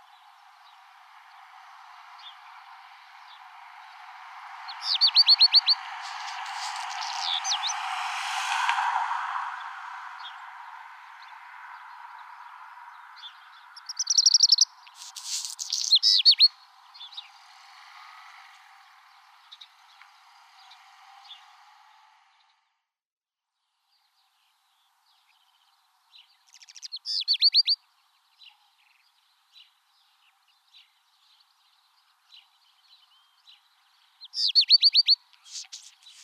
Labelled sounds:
Black Redstart (Phoenicurus ochruros)